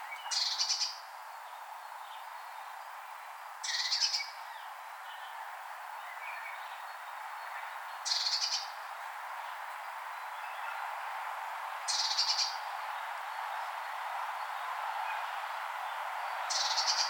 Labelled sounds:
Eurasian Blue Tit (Cyanistes caeruleus)
- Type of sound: call